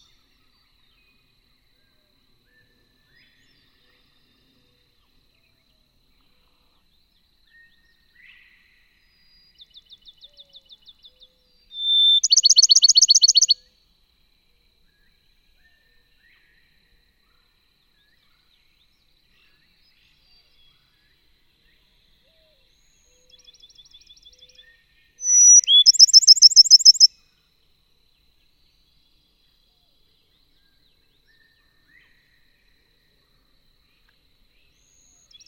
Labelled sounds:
Bachman's Sparrow (Peucaea aestivalis)
- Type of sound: song